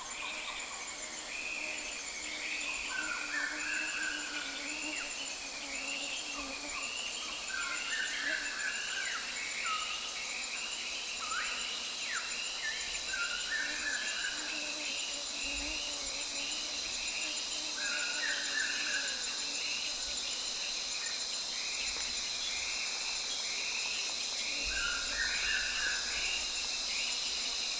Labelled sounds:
White-breasted Mesite (Mesitornis variegatus)
- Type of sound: song